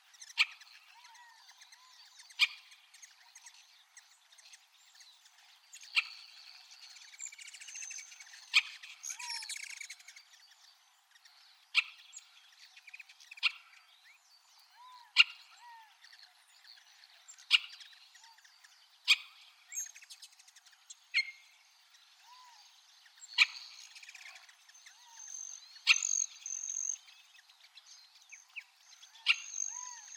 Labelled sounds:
Bullock's Oriole (Icterus bullockii)
- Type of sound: call